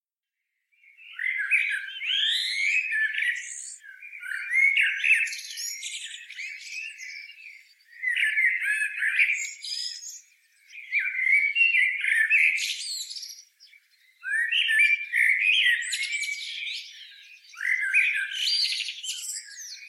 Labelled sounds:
Common Blackbird (Turdus merula)
- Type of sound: song
- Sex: male
- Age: adult
- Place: Essen-Werden, Ruhrgebiet, Nordrhein-Westfalen, Germany
- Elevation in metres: 90
- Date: 2015-04-18 05:58
- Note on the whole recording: KA14